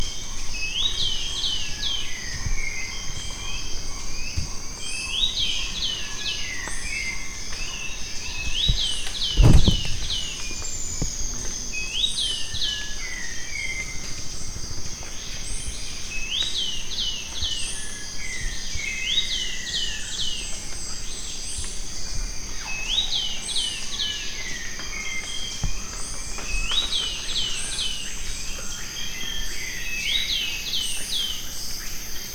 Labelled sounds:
White-winged Shrike-Tanager (Lanio versicolor)
- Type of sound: song
- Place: Manu Wildlife Centre, Madre de Dios, Peru
- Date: 2006-08-06 06:06
- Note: track T922. Habitat: Terra Firme. Weather: Clear, humid. Id-ed by: Voice. Sex of main vocalizer: M. Number vocalizing: 1